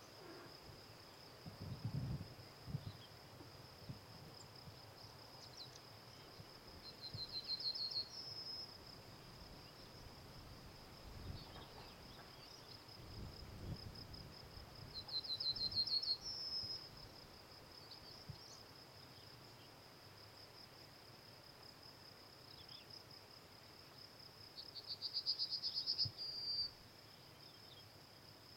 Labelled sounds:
Yellowhammer (Emberiza citrinella)
- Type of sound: song